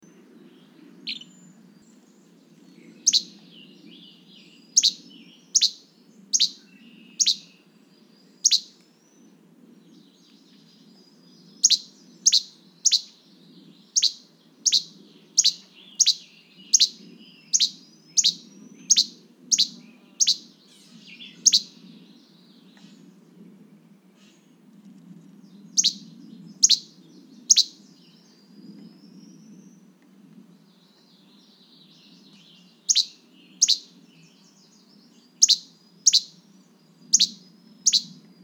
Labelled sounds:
Least Flycatcher (Empidonax minimus)
- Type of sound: call
- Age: adult
- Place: Lancy Brook Wetlands Brookline / Mason, Hillsborough County, New Hampshire, United States
- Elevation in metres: 110
- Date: 2019-07-01 10:00